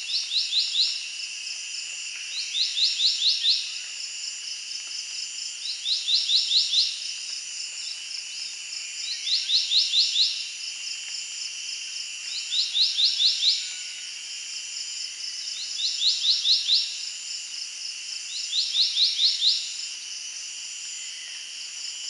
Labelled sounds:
Black-naped Monarch (Hypothymis azurea)
- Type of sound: song